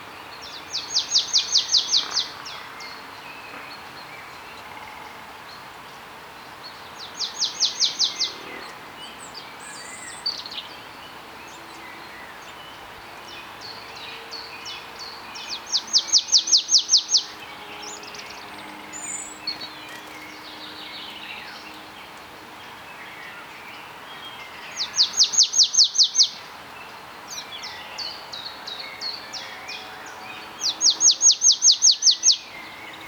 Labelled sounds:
Marsh Tit (Poecile palustris)
- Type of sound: song